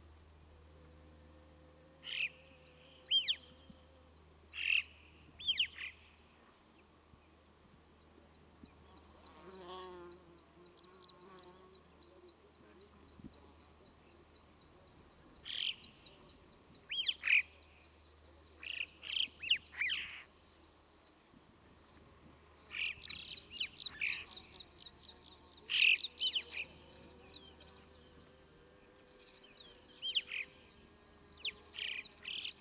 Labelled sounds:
Alpine Chough (Pyrrhocorax graculus)